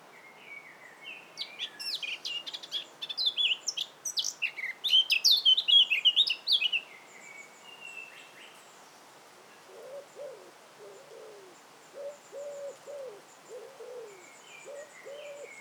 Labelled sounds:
Eurasian Blackcap (Sylvia atricapilla)
- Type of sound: song
- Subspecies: atricapilla
- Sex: male
- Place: Labyrinthe du Jardin des Plantes, Paris, Île-de-France, France
- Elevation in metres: 60
- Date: 2019-06-24 19:30
- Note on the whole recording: Bird singing from the underbrush in a public park. Background noises: noise at 0:22 and 0:24 is crow friend Bob landing on a nearby railing and getting closer Distance: <2m Equipment: Tascam DR-100mkIII + Sennheiser ME66/K6 + Rycote Super Softie Edits: -6dB high-pass filter at 1500Hz